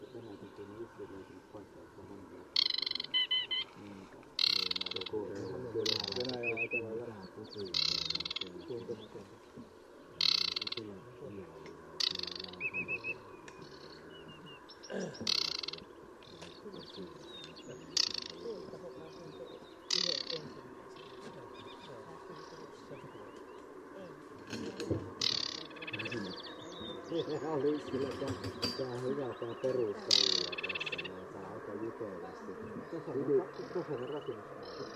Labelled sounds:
Aquatic Warbler (Acrocephalus paludicola)
- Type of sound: song
- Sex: male
- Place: Biebrza Marshes, Aquatic Warbler reserve, Poland
- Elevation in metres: 100
- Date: 2016-06-08 20:16